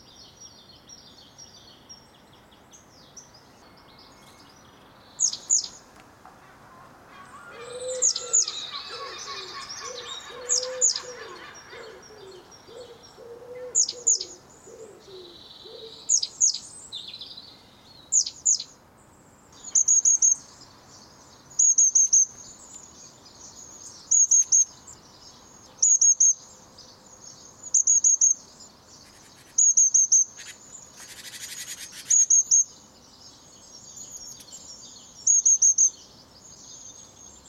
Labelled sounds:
Long-tailed Tit (Aegithalos caudatus)
- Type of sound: call